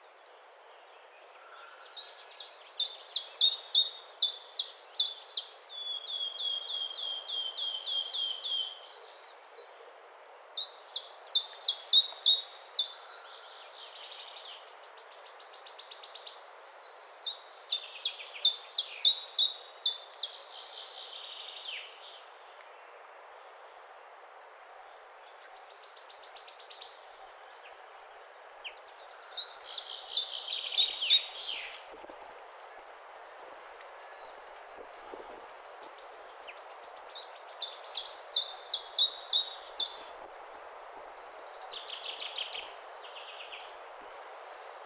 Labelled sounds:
Common Chiffchaff (Phylloscopus collybita)
- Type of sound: song